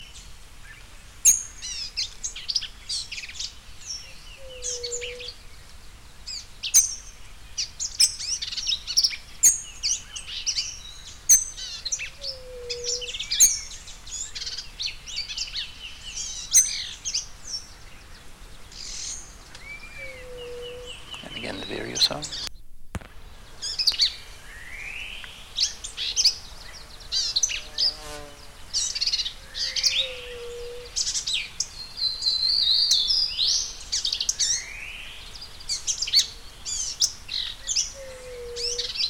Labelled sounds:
Black-capped Vireo (Vireo atricapilla)
- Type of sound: song
- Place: Cerro de San Juan, Nayarit, Mexico
- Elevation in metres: 1000
- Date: 2002-04-06 10:30
- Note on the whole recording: ID certainty 90%. (Archiv. tape 147 side B track 24 seq. A)